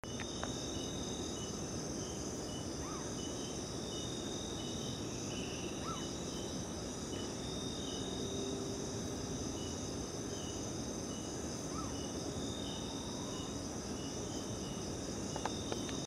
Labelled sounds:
Blyth's Frogmouth (Batrachostomus affinis)
- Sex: male
- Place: FRIM, Selangor, Malaysia
- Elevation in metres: 70
- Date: 2018-08-20 22:00